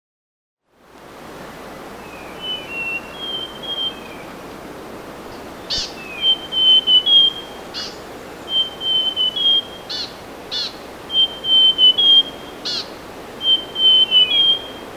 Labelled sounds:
Rusty Mouse-warbler (Origma murina)
- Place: Varirata NP picnic site, Kairuku-Hiri, Central Province, Papua New Guinea
- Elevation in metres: 750
- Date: 1993-09-28 06:50